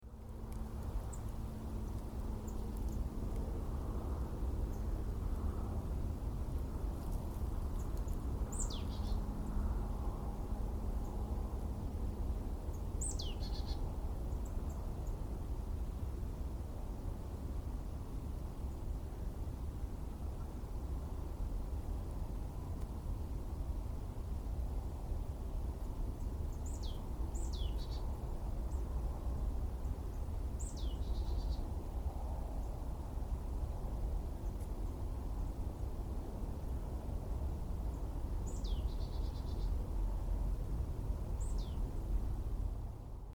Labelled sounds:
Marsh Tit (Poecile palustris)
- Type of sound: alarm call
- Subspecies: palustris
- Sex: female, male
- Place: Thoiry, Ain, France
- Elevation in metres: 600
- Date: 2009-02-20 14:45
- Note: Pair, alarming